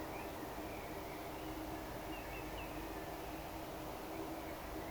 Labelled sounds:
Common Greenshank (Tringa nebularia)
- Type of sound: nocturnal flight call
- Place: Great Britain (near Ashton-in-Makerfield), Greater Manchester, England, United Kingdom
- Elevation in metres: 50
- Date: 2021-05-10 04:26
- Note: Recorded on unattended Olympus LS-P4 in suburban garden